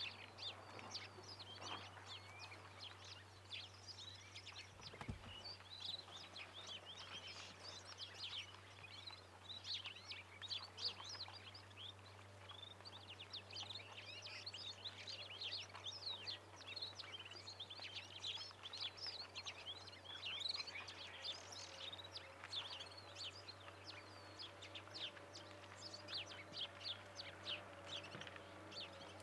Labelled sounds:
Yemen Linnet (Linaria yemenensis)
- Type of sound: call
- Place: الصفح, Al Mandaq, Al Bahah Province, Saudi Arabia
- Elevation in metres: 2100
- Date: 2021-09-24 07:00